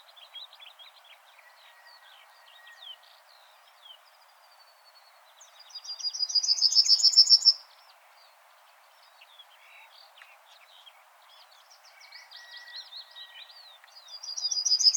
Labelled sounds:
Yellowhammer (Emberiza citrinella)
- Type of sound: song